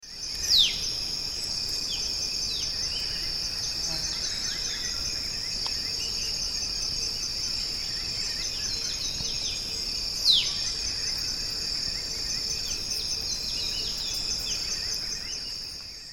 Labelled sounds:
Purple-throated Cuckooshrike (Campephaga quiscalina)
- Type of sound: call
- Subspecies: quiscalina
- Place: Forêt d'Ebogo, Nyong-et-So, Cameroon
- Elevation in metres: 650
- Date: 2012-12-16 06:30